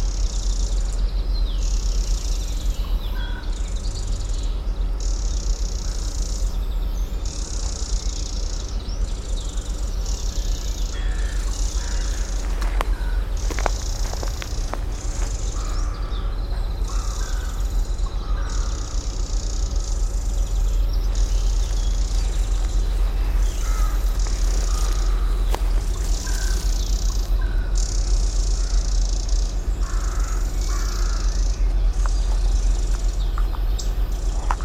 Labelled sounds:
Eurasian Wren (Troglodytes troglodytes)